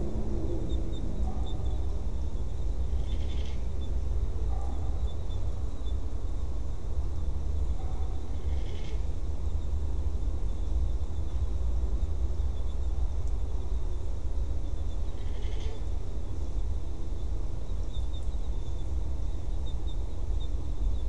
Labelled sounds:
Powerful Owl (Ninox strenua)
- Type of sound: call
- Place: The magic Bridge Warraroon Reserve (near Longueville), Lane Cove Municipal Council, New South Wales, Australia
- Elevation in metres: 20
- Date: 2020-06-16 20:00
- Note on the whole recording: Recorded on a song meter. Call changes over the clip. More owl like call at end. I have observed both Powerful Owls and Australian Boobook in this reserve but have never heard a call like this from these species